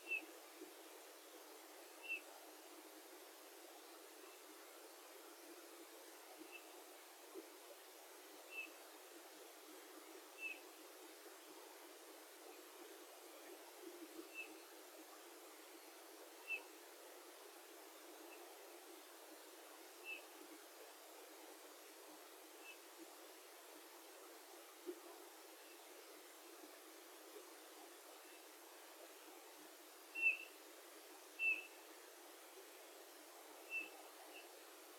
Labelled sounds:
Eurasian Bullfinch (Pyrrhula pyrrhula)
- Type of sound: call